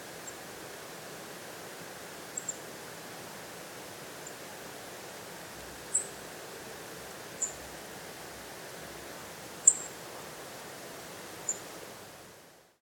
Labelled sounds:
Song Thrush (Turdus philomelos)
- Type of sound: nocturnal flight call
- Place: Chassey, Côte-d'Or, Bourgogne-Franche-Comté, France
- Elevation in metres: 311
- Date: 2021-09-23 02:55